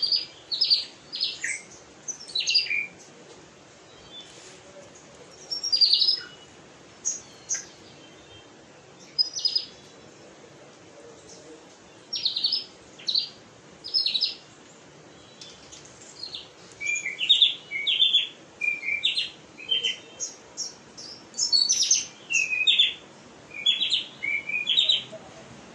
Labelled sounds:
Bay Wren (Cantorchilus nigricapillus)
- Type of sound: song